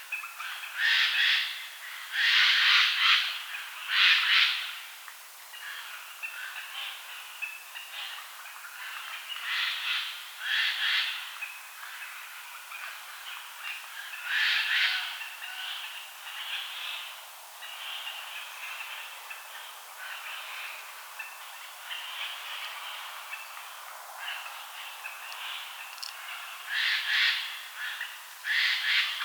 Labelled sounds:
Eurasian Jay (Garrulus glandarius)